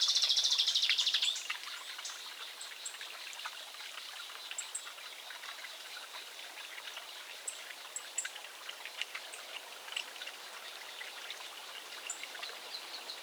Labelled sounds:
Black-crested Warbler (Myiothlypis nigrocristata)